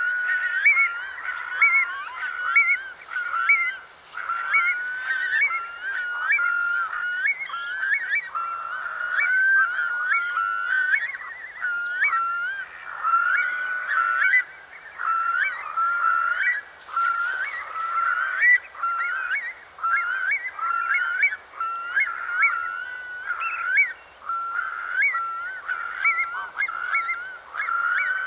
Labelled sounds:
Eurasian Curlew (Numenius arquata)
- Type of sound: call